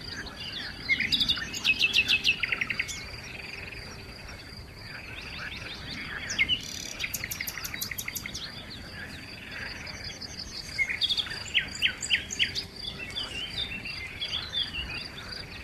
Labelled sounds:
Common Nightingale (Luscinia megarhynchos)
- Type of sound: song